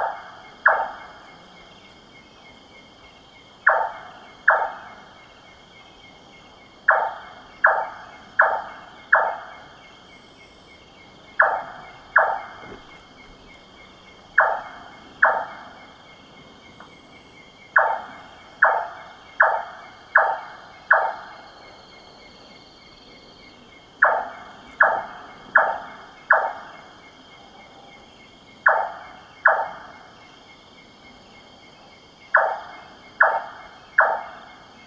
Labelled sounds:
Large-tailed Nightjar (Caprimulgus macrurus)
- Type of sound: song